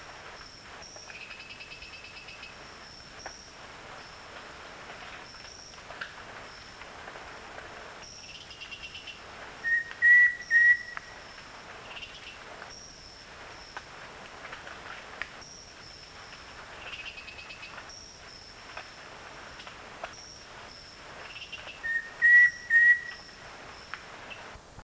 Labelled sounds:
Yellow-breasted Antpitta (Grallaria flavotincta)
- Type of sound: song